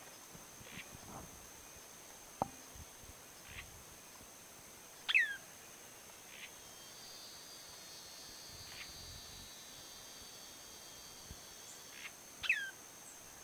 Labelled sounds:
Large Elaenia (Elaenia spectabilis)
- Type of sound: call